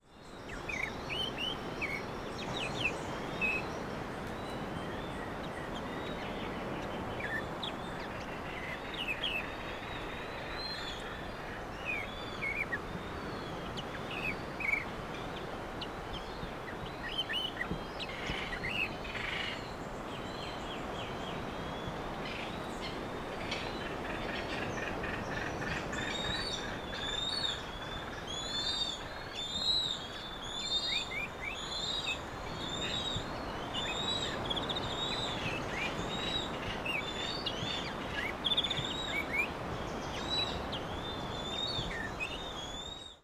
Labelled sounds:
Seychelles Warbler (Acrocephalus sechellensis)
- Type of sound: subsong
- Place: S shore Aride Is., Seychelles
- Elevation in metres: 20
- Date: 2019-10-23 11:00
- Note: Quiet 'talkative' song of very close bird, along trail up hill on Aride. Possibly a juvenile, and this was taken as subsong but this diagnosis not certain